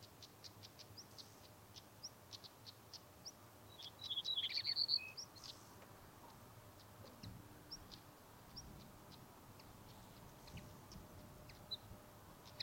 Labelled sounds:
Ortolan Bunting (Emberiza hortulana)
- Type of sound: song